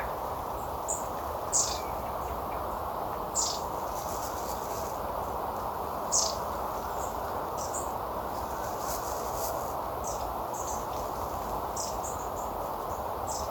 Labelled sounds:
Long-tailed Tit (Aegithalos caudatus)
- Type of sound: call